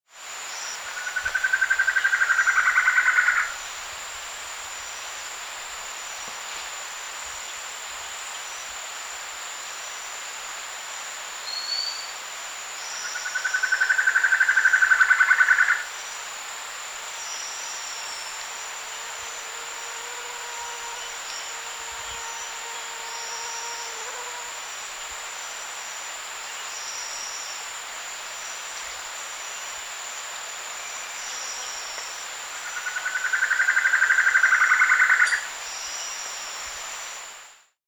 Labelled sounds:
Amazonian Antshrike (Thamnophilus amazonicus)